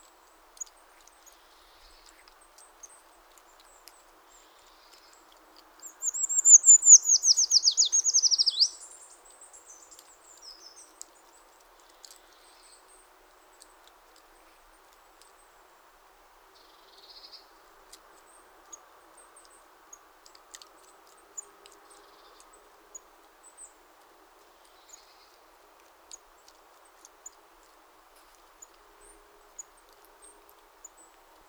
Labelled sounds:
Eurasian Treecreeper (Certhia familiaris)